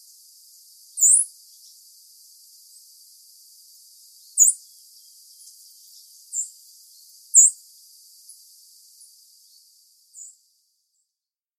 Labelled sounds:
Pale-headed Brushfinch (Atlapetes pallidiceps)
- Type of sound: call
- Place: Reserva Yunguilla, Azuay, Ecuador
- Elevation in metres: 1800
- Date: 2014-12-06 08:30